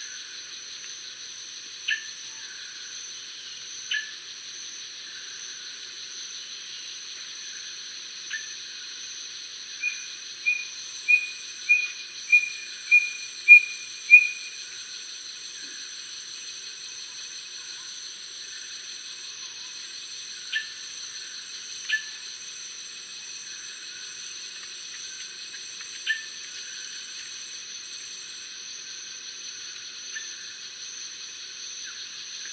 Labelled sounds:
Stripe-breasted Wren (Cantorchilus thoracicus)
- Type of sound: call